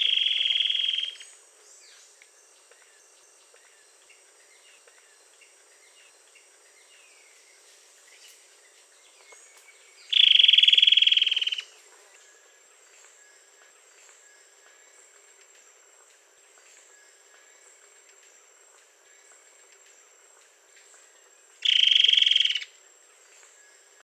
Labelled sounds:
Spot-throated Woodcreeper (Certhiasomus stictolaemus)
- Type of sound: song